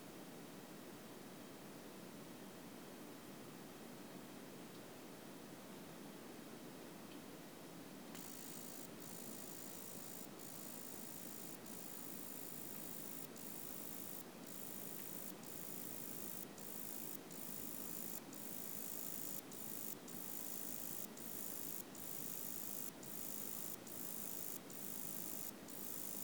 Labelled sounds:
Anelytra fastigata
- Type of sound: calling song